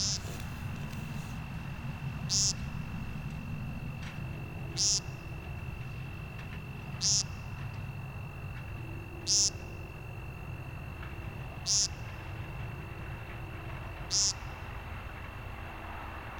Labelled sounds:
American Woodcock (Scolopax minor)
- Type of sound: call